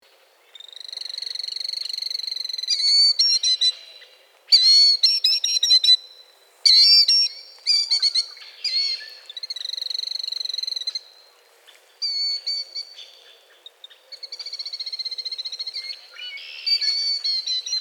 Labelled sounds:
Killdeer (Charadrius vociferus)
- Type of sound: call
- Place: Two Buttes SWA, Baca Co., Colorado, United States
- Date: 2008-05-28 11:00
- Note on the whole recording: calls from an alarmed pair, presumably near a nest or chicks